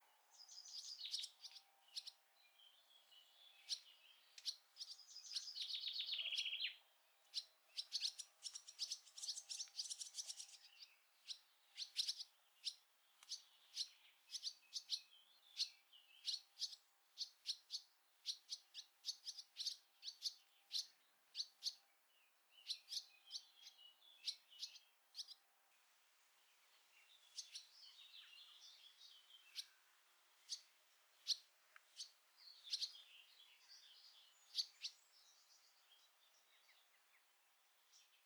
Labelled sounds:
Barn Swallow (Hirundo rustica)
- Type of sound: begging call
- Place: Bernissart, Hainaut, Région wallonne, Belgium
- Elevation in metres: 20
- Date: 2015-06-19 15:00